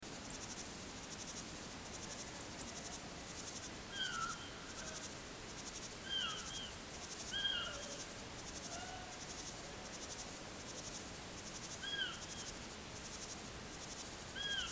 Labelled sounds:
Eurasian Scops Owl (Otus scops)
- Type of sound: alarm call
- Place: Solsonès (near Sant Llorenç de Morunys), Lleida, Catalunya, Spain
- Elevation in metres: 950
- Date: 2021-08-03 23:25
- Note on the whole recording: Athene noctua or Otus scops maybe? Best, Josep